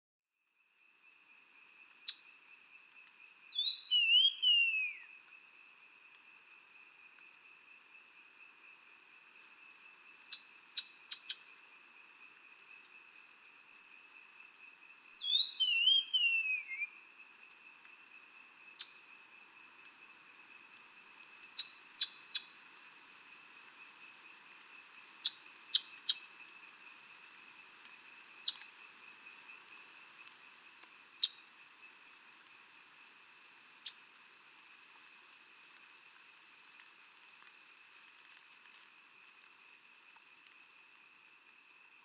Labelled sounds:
Red-and-black Grosbeak (Periporphyrus erythromelas)
- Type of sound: call, song
- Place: Brownsberg, Brokopondo, Suriname
- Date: 2014-03-19 06:00